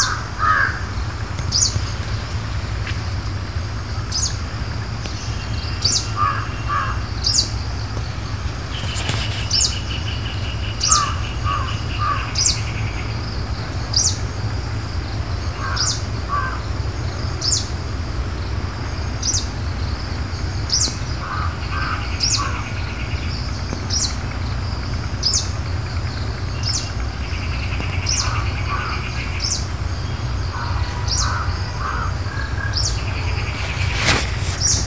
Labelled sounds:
Greenish Warbler (Phylloscopus trochiloides)
- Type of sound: aberrant